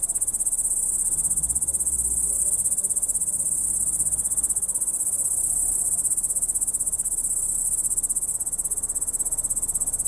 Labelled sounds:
Upland Green Bush-cricket (Tettigonia cantans)
- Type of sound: calling song